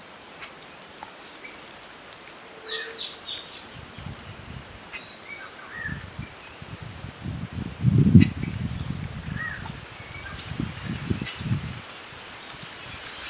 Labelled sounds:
Black-crowned Tityra (Tityra inquisitor)
- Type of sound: song
- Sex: female
- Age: adult
- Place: Goiânia, Goiás, Fazenda Lageado, Brazil
- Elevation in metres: 900
- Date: 2021-06-03 10:47